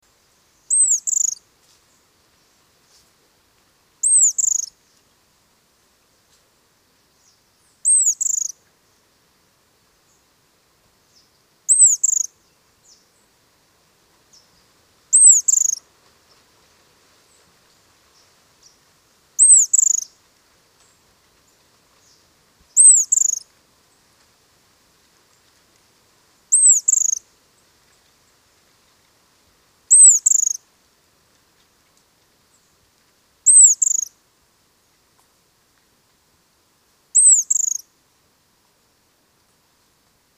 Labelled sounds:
Ashy-headed Tyrannulet (Phyllomyias cinereiceps)
- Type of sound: song
- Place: Cabañas San Isidro, Cosanga, Napo, Ecuador
- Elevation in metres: 2100
- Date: 2010-07-25 13:00